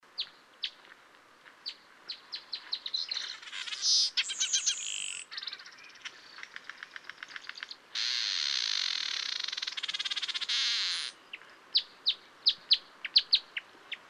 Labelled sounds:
Southern Masked Weaver (Ploceus velatus)
- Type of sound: song
- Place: Skitteryskloof, Tangua, Western Cape, South Africa
- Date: 2017-09-18 12:00